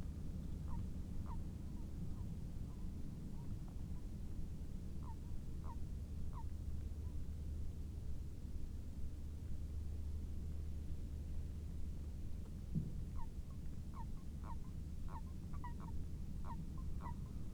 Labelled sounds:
Common Toad (Bufo bufo)
- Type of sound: advertisement call